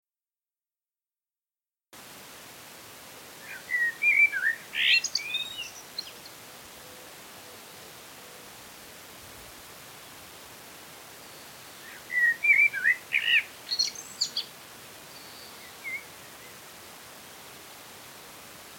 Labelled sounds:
Common Blackbird (Turdus merula)
- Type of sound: song
- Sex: male
- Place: Almargem (near Tavira), Tavira, Faro, Portugal
- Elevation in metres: 10
- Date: 2018-06-07 20:03